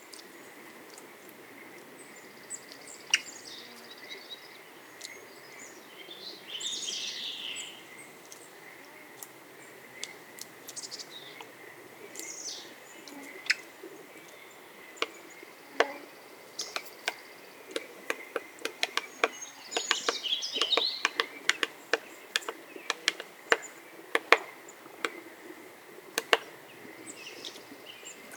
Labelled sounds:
Black-backed Woodpecker (Picoides arcticus)